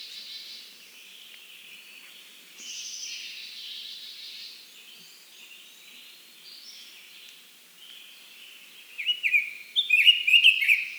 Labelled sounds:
Summer Tanager (Piranga rubra)
- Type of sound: song